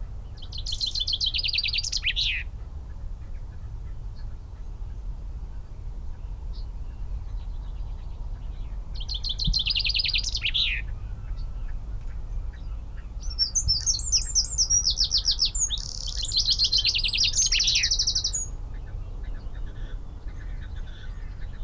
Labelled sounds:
Common Chaffinch (Fringilla coelebs)